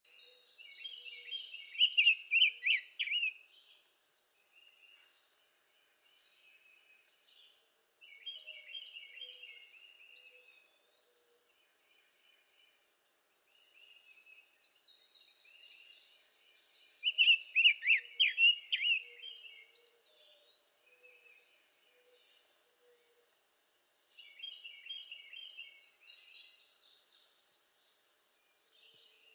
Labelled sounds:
Summer Tanager (Piranga rubra)
- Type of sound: subsong
- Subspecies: rubra
- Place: Prairie State Park, MO, United States
- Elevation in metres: 260
- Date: 2023-05-09 10:51